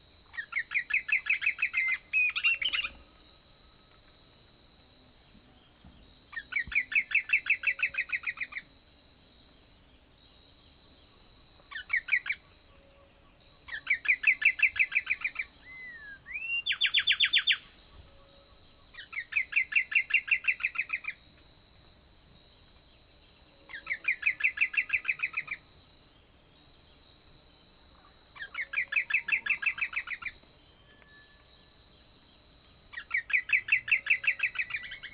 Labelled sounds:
Dusky Antbird (Cercomacroides tyrannina)